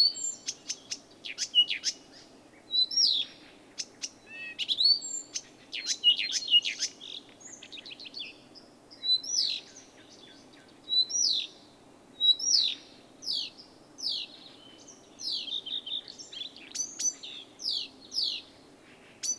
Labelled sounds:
Blyth's Reed Warbler (Acrocephalus dumetorum)